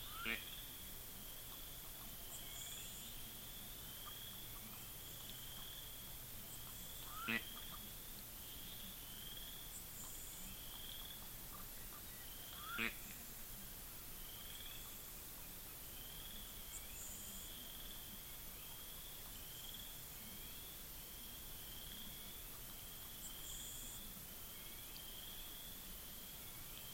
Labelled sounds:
Gadwall (Mareca strepera)
- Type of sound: call